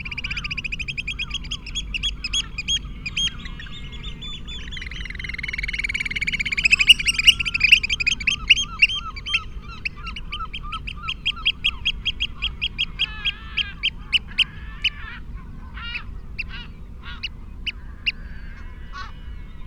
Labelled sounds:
Eurasian Oystercatcher (Haematopus ostralegus)